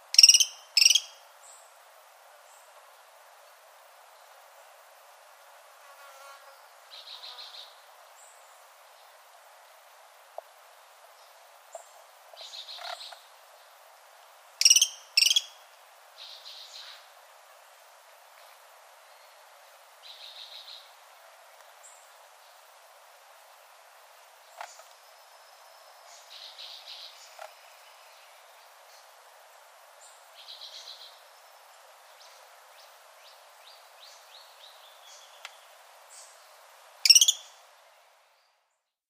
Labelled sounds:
Drab-breasted Bamboo Tyrant (Hemitriccus diops)
- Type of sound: call